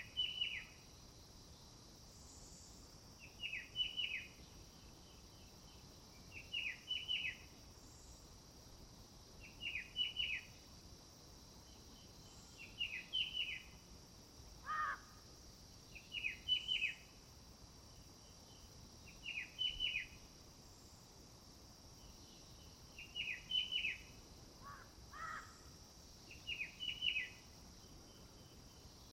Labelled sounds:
Blyth's Shrike-babbler (Pteruthius aeralatus)